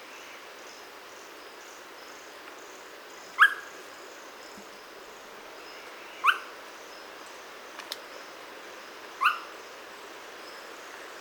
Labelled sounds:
Short-tailed Antthrush (Chamaeza campanisona)
- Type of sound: call